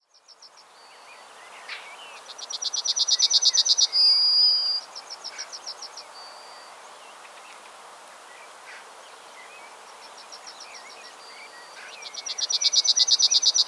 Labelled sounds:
Yellowhammer (Emberiza citrinella)
- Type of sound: song
- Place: Tychy, Tychy, śląskie, Poland
- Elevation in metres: 260
- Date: 2019-03-21 06:30
- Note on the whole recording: Meadows at the edge of the town, high pass filter 1800 Hz, ZOOM H1n